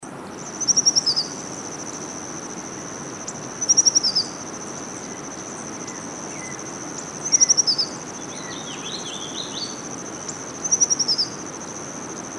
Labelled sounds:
Red-hooded Tanager (Piranga rubriceps)
- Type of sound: song
- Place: Zamora-Chinchipe: Reserva Tapichalaca, near Q. Cristopher Parson, Ecuador
- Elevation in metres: 2090
- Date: 2004-11-09 16:02